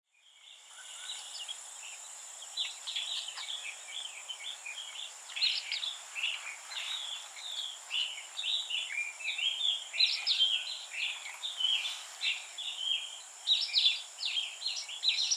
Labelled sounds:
Black Bulbul (Hypsipetes leucocephalus)
- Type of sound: call, song
- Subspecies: leucocephalus
- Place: Tianzhu Mountain Forest Park, Xiamen, Fujian, China
- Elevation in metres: 60
- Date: 2020-07-31 14:30